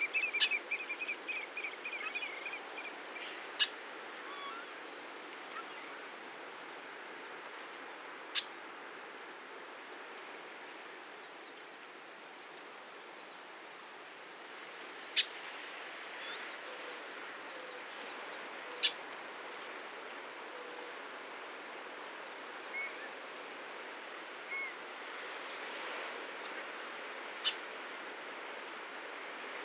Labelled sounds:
Yellow-hooded Blackbird (Chrysomus icterocephalus)
- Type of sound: call
- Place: Pantanos de Villa, Lima, Lima dept., Peru
- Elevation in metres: 0
- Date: 2015-06-21 10:30
- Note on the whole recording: Calls from a male perched <1m up at bases of Typhus growth along edge of lagoon in response to playback. This is a population that was introduced here several decades ago and seems to be thriving at several coastal marshes in Lima